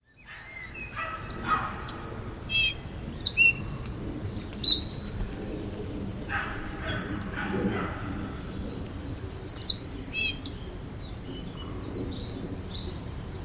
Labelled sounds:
Collared Flycatcher (Ficedula albicollis)
- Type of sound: song
- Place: Lubiąż, Wołów County, Lower Silesian Voivodeship, Poland
- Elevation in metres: 110
- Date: 2013-05-13 07:30